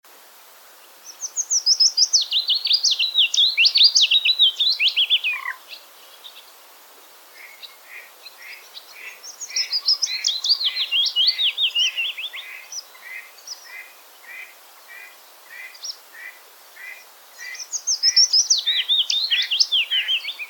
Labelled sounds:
Willow Warbler (Phylloscopus trochilus)
- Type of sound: song
- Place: Rhineland-Palatinate (near Ulmen), Rheinland-Pfalz, Germany
- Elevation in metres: 440
- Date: 2017-04-07 11:10